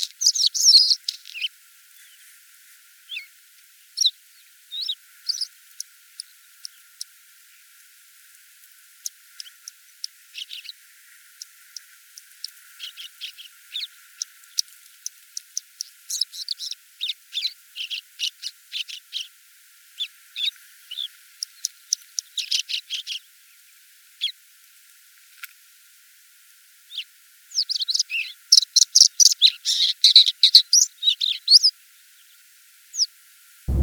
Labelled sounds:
Bluethroat (Luscinia svecica)
- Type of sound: song